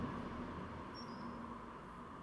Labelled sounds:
Common Sandpiper (Actitis hypoleucos)
- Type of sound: flight call
- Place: Great Britain (near Malmesbury), Wiltshire, England, United Kingdom
- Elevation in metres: 80
- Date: 2021-09-05 03:51
- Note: Unaltered flight call